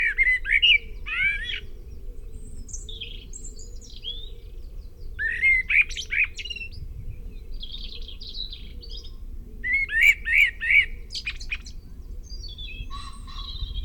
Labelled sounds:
Common Blackbird (Turdus merula)
- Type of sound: song
- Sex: male
- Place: Ryedale District (near Helperthorpe), North Yorkshire, England, United Kingdom
- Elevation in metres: 80
- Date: 2009-04-21 06:35
- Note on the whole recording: Blackbird soundscape ... not filtered ... parabolic